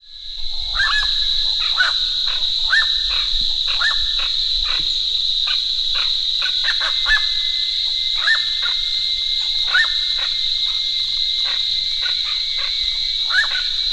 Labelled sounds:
Plain Chachalaca (Ortalis vetula)
- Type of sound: call
- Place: Cristo Rey, Cayo District, Belize
- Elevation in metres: 190
- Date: 2023-04-25 05:24